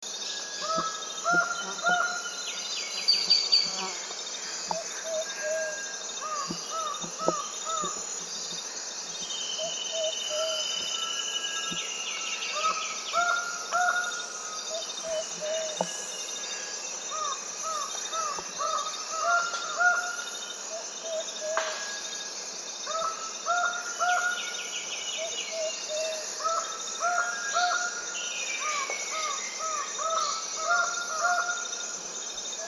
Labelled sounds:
Lined Forest Falcon (Micrastur gilvicollis)
- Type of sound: song
- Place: Purus River, Boca do Acre, State of Amazonas, Brazil
- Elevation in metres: 150
- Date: 2017-06-25 04:30
- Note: FCF02163 - Fonoteca Casa da Floresta